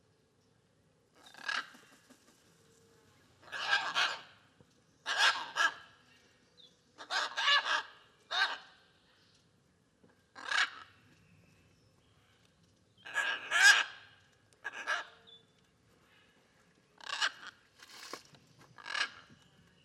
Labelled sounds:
Military Macaw (Ara militaris)
- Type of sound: call